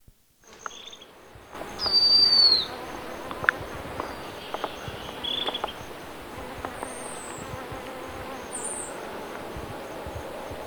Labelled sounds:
Greenish Elaenia (Myiopagis viridicata)
- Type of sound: call
- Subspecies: placens
- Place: Yucatan, Uxmal Ruins, Mexico
- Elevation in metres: 50
- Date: 1994-12-08 9:00